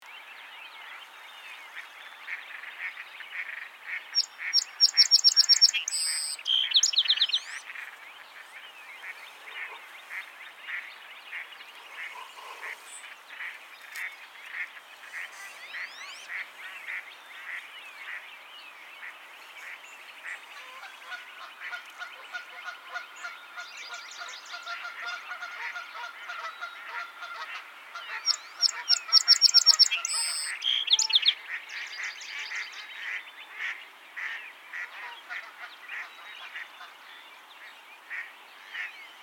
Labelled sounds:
Song Sparrow (Melospiza melodia)
- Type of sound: song
- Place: Powderhorn Park, Minneapolis, Hennepin, Minnesota, United States
- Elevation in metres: 260
- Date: 2013-04-27 05:41
- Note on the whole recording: Second individual recorded today. Singing just before dawn from shoreline vegetation along a pond in an urban park. After the first series of song (around 4:30), the focal bird flew into a deeper section of shoreline vegetation and appeared to chase another bird around. Some wing noises and rustling vegetation can be heard. After the altercation, one bird flew back out to a perch and resumed singing. It may be the same bird or it may have been another bird. Filtered low frequencies for urban noise. Recorded with Olympus LS-10S and Sennheiser ME66. Distance to microphone ~ 5m